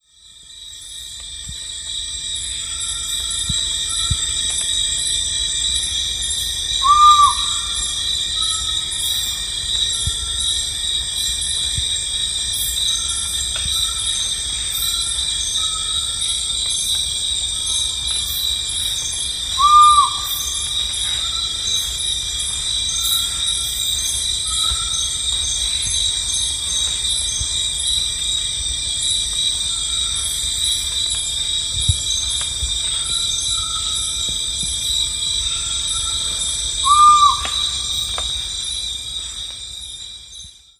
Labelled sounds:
Reddish Scops Owl (Otus rufescens)
- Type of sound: song
- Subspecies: malayensis
- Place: Mersing (near Endau), Johor, Malaysia
- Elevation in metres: 10
- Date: 2017-08-20 06:30